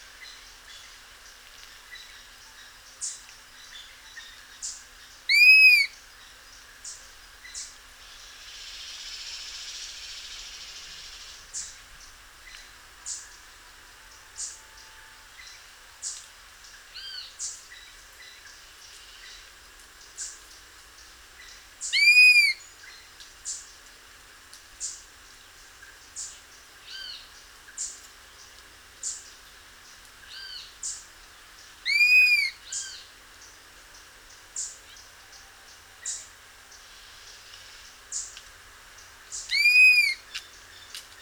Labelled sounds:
Dusky-capped Flycatcher (Myiarchus tuberculifer)
- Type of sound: call